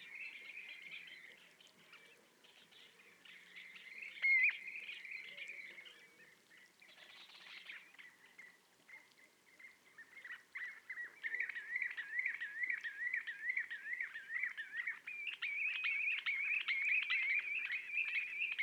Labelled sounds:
Common Ringed Plover (Charadrius hiaticula)